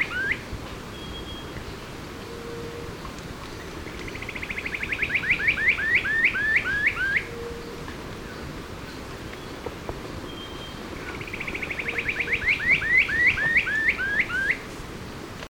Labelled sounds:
Red-billed Scythebill (Campylorhamphus trochilirostris)
- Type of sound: song